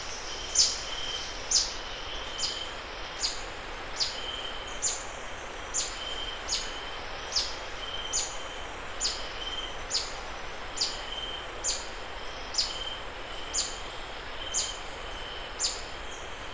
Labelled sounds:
Violet-fronted Brilliant (Heliodoxa leadbeateri)
- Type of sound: song
- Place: Cerro de Paja, Carabobo, Venezuela
- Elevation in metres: 1200
- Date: 2002-08-09 08:00
- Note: ID certainty 100%. (Archiv. tape 160 side A track 3 seq. B)